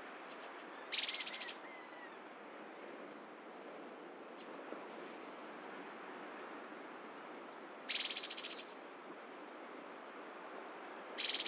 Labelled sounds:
Grey Thrasher (Toxostoma cinereum)
- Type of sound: call